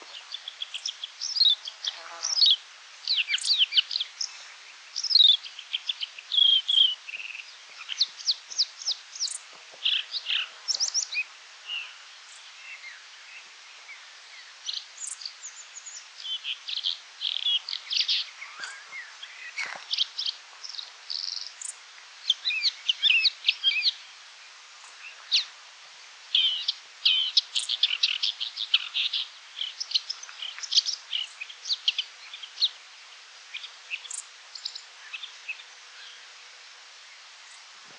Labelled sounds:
Red-backed Shrike (Lanius collurio)
- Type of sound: song
- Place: Aumelas, Hérault, Occitanie, France
- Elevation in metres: 200
- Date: 2017-06-10 09:00